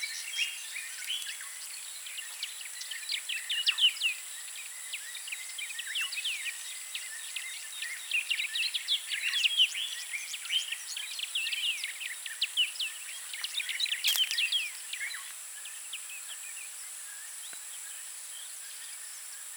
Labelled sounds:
Moustached Grass Warbler (Melocichla mentalis)
- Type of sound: call